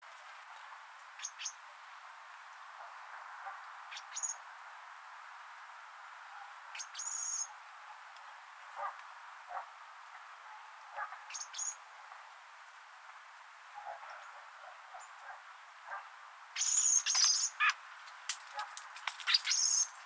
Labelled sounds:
Fieldfare (Turdus pilaris)
- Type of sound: begging call, call
- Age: juvenile
- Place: Mława (near Mlawa), Mława County, Masovian Voivodeship, Poland
- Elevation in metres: 140
- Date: 2013-08-06 17:30
- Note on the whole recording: Habitat: garden. Two birds (adult and juvenile) inside the bush cherries. Recorded at the distance 3-3,5 m (Olympus LS-3). Recording filtered. In 0:16 - calls at feeding time